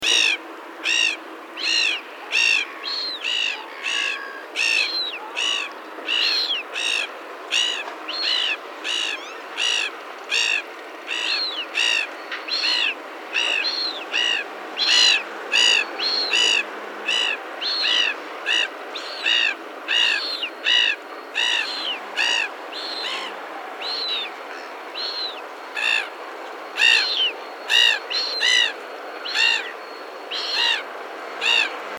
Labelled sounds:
Brown-hooded Gull (Chroicocephalus maculipennis)
- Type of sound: call
- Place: Estero Caulin, Chiloe Island, X Region, Chile
- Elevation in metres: 0
- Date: 2010-02-07 09:10